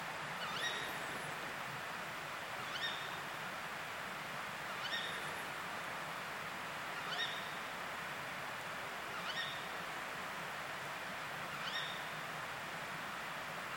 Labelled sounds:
Tawny Owl (Strix aluco)
- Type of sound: call, song
- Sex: female, male
- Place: Gmina Krempna (near Krempna), jasielski, Województwo podkarpackie, Poland
- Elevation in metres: 150
- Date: 2015-05-03 23:30